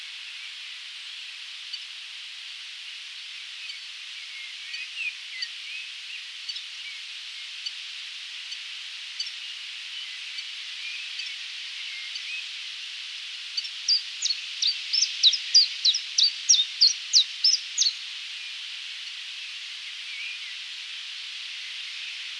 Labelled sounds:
Mountain Chiffchaff (Phylloscopus sindianus)
- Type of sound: song
- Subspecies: lorenzii
- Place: Stepantsminda, Mtskheta-Mtianeti, Georgia
- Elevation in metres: 1900
- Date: 2019-06-04 20:00
- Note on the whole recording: song; bird seen well, and judging by the altitude of the location, ssp. caucasicus of Common Chiffchaff should not be possible